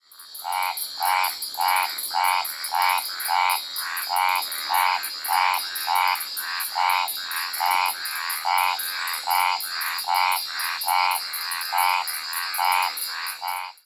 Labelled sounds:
Yucatecan Casquehead Treefrog (Triprion petasatus)
- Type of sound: advertisement call
- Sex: male
- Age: adult
- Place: Chan-Chichimilá, Tekom Municipality, Yucatán, Mexico
- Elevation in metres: 30
- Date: 2017-06-24 21:28